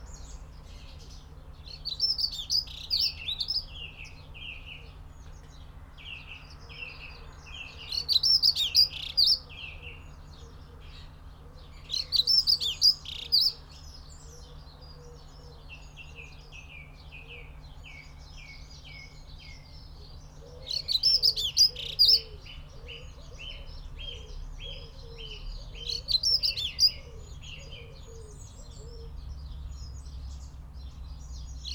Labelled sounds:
Dunnock (Prunella modularis)
- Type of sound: call, song
- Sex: male
- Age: adult
- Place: Ryedale District (near Helperthorpe), North Yorkshire, England, United Kingdom
- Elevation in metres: 80
- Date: 2023-02-07 07:54
- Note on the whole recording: Dunnock song ... call ... time edited unattended extended recording ... background noise